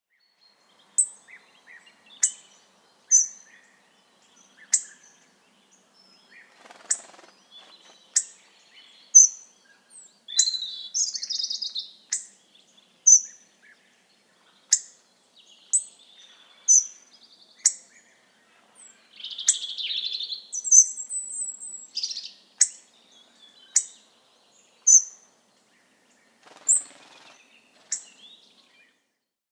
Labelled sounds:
Hawfinch (Coccothraustes coccothraustes)
- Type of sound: call
- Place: Sierra de Cazorla Comarca (near Cazorla), Jaén, Andalucía, Spain
- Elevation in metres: 1400
- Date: 2018-04-17 09:30